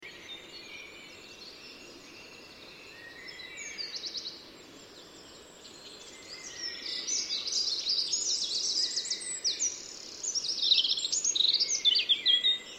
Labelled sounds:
Eurasian Wren (Troglodytes troglodytes)
- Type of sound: song
- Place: Chamrousse, Isère, Auvergne-Rhône-Alpes, France
- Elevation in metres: 1600
- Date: 2019-06-10 06:00